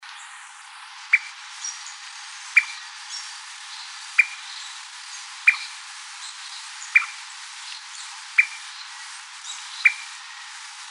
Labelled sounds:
Olivaceous Elaenia (Elaenia mesoleuca)
- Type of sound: Call
- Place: Serra do Mar State Park. Santa Virgínia, Brazil
- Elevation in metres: 900
- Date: 1998-02-01 11:10
- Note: Rio Ipiranga trail. Montane secondary growth beside the river. 95% certain of ID. This is Call B in our DVD-ROM 'Birds of Brazil'